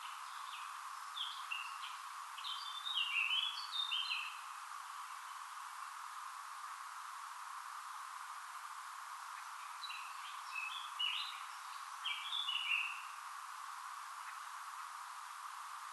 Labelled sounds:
Eurasian Blackcap (Sylvia atricapilla)
- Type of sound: song